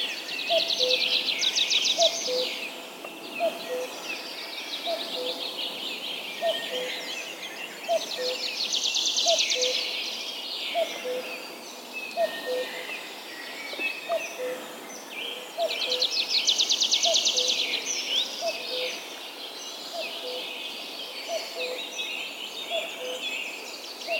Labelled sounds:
Tree Pipit (Anthus trivialis)
- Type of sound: song